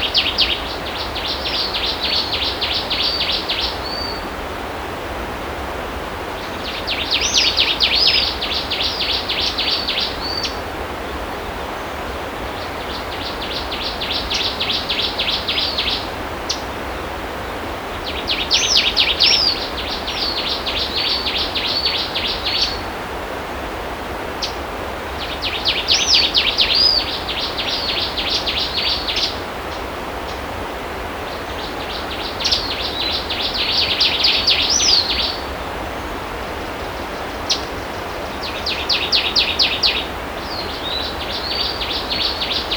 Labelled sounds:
Evergreen Forest Warbler (Bradypterus lopezi)